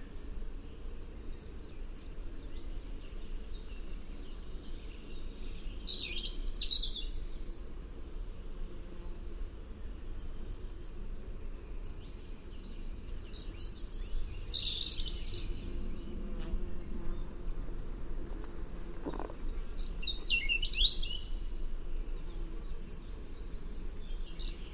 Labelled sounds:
European Robin (Erithacus rubecula)
- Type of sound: song